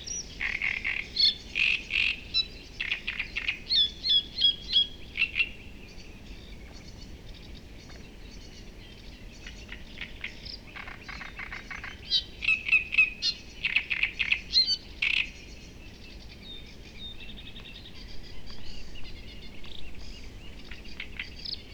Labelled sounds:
Great Reed Warbler (Acrocephalus arundinaceus)
- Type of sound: song